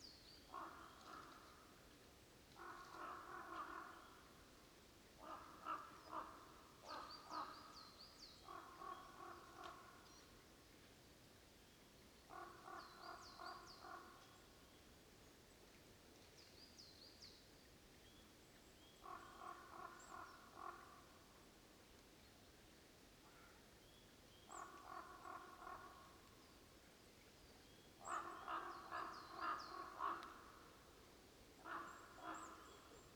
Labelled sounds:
Northern Raven (Corvus corax)
- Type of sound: flight call